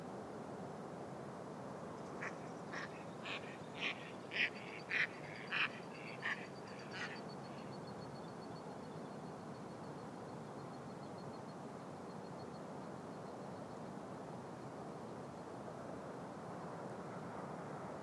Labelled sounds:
Mallard (Anas platyrhynchos)
- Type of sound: flight call
- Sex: female, male
- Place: Barleycove, County Cork, Ireland
- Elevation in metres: 0
- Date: 2022-12-28 08:00